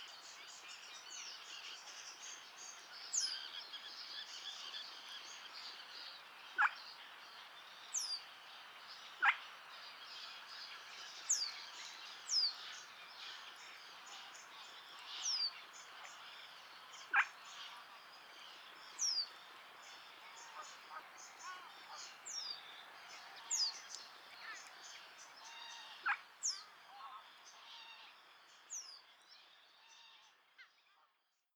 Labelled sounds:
Spotted Crake (Porzana porzana)